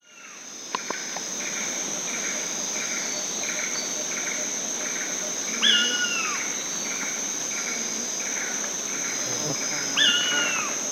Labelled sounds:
Blue-headed Pitta (Hydrornis baudii)
- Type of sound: alarm call
- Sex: male
- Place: Seribu Riam, Murung Raya, Central Kalimantan, Indonesia
- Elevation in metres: 850
- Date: 2014-04-01 12:00